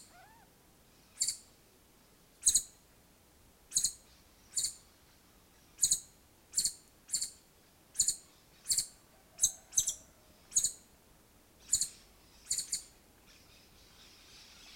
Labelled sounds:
Scimitar-billed Woodcreeper (Drymornis bridgesii)
- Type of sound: call